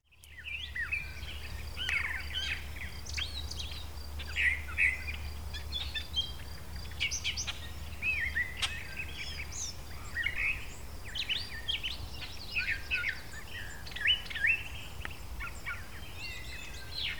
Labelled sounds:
Brown Thrasher (Toxostoma rufum)
- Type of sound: song
- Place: Van's Grove, Bent County, Colorado, United States
- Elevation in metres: 1200
- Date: 2016-05-05 10:12
- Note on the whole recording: Singing from a short elm tree